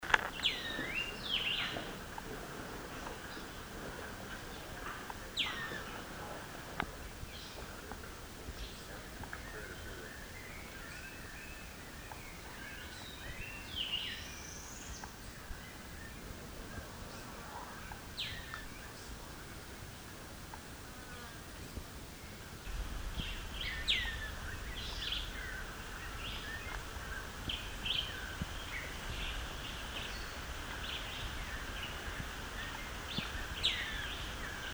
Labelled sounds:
Streaked Flycatcher (Myiodynastes maculatus)
- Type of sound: call
- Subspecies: insolens
- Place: Road from Gomez Farias to Rancho del Cielo, Tamaulipas, Mexico
- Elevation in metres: 850
- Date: 1991-08-05
- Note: Natural calls. From what I can tell, these are very distinctive from calls of other taxa within this species